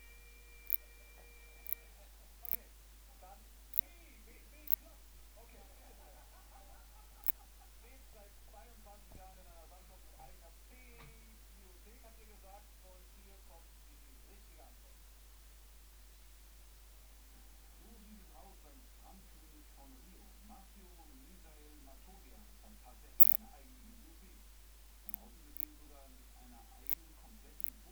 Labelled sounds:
Mediterranean Katydid (Phaneroptera nana)
- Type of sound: calling song